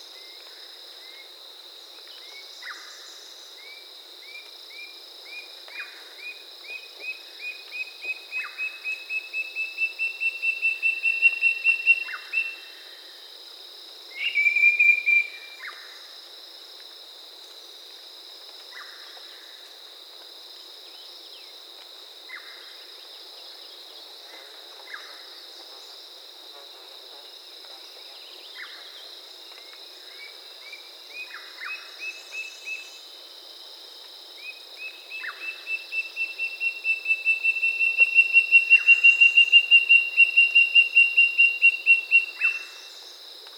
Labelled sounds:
Moluccan Cuckoo (Cacomantis aeruginosus)
- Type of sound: song